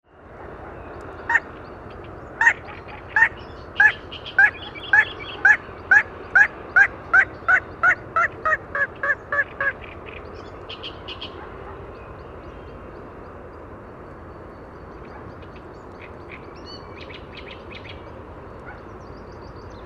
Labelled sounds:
Little Crake (Zapornia parva)
- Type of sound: song
- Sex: male
- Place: Warszawa (near Warsaw), Warszawa, Masovian Voivodeship, Poland
- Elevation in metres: 80
- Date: 2018-04-27 20:00